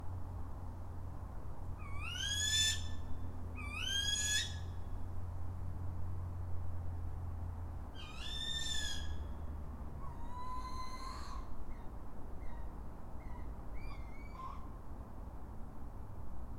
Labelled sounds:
Tawny Owl (Strix aluco)
- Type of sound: begging call
- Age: juvenile
- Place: Great Britain (near London), Greater London, England, United Kingdom
- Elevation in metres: 70
- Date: 2020-07-31 00:07